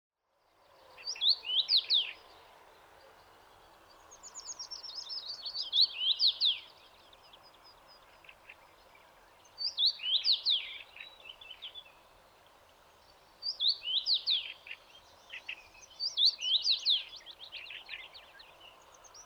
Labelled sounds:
Common Rosefinch (Carpodacus erythrinus)
- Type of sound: song
- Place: Nes, Ringsaker, County of Hedmark, Norway
- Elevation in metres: 260
- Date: 2018-05-15 08:10